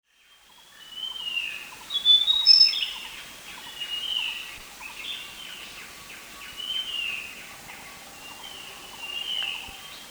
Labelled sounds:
Yellow-bellied Warbler (Abroscopus superciliaris)
- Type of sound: song
- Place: Seima Biodiversity Conservation Area, Cambodia
- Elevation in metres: 400